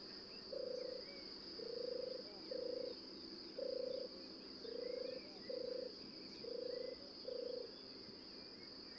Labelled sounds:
European Turtle Dove (Streptopelia turtur)
- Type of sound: song
- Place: Carneville, Manche, Normandie, France
- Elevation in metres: 80
- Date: 2020-05-07 19:00